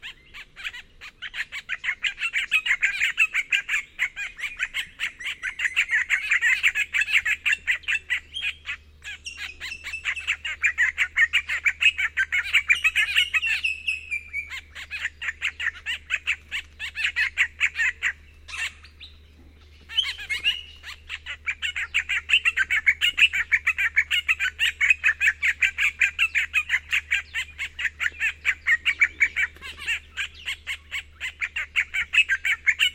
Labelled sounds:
Grand Comoro Bulbul (Hypsipetes parvirostris)
- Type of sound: call
- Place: Oichili, Ngazidja, Comoros
- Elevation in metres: 1900
- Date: 2017-10-11 10:00